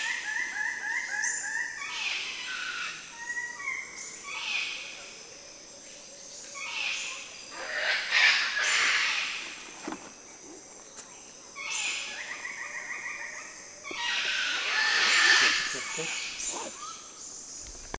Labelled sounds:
Sulphur-crested Cockatoo (Cacatua galerita)
- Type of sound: call